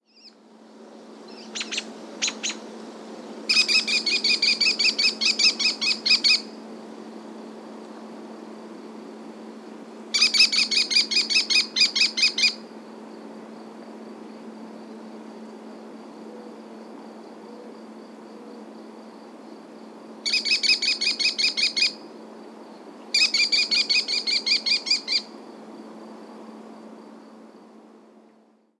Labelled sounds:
American Kestrel (Falco sparverius)
- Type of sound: call
- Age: adult
- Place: Atascadero, de Anza Trail, San Luis Obispo County, California, United States
- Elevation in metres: 260
- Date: 2020-06-01 18:03
- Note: American Kestrel "klee series", calling from the top of a tall tree, where it apparently had a nest. I left the "cheep" calls from an unseen American Robin in at the begining to keep it natural. Riparian habitat in mostly dry river bed with Cottonwood, Walnut trees, willow thickets, adjacent to oak savannah. (Sennheiser ME62 omni mic, 24 inch Roché parabola, Marantz PMD 661)